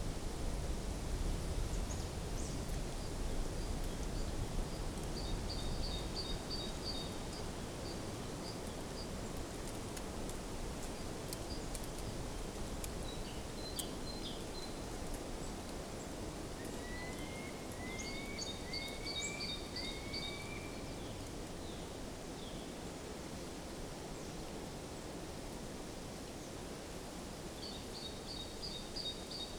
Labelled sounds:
Peregrine Falcon (Falco peregrinus)